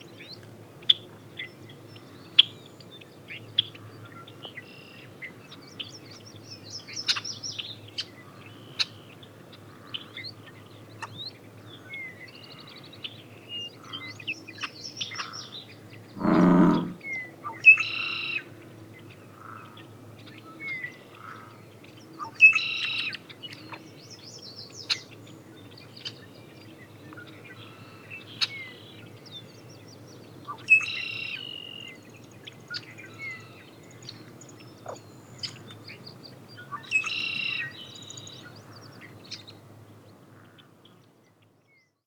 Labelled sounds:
Red-winged Blackbird (Agelaius phoeniceus)